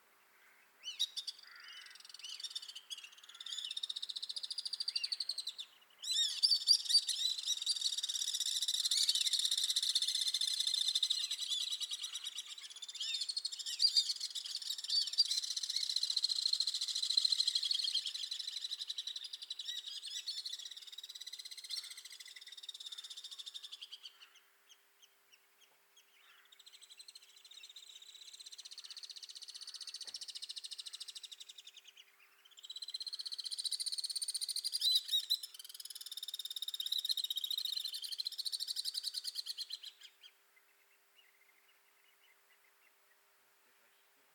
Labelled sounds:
Alpine Swift (Tachymarptis melba)
- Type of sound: begging call, call, flight call, song
- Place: Emmendingen, Freiburg, Baden-Württemberg, Germany
- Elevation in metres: 200
- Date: 2021-08-17 20:30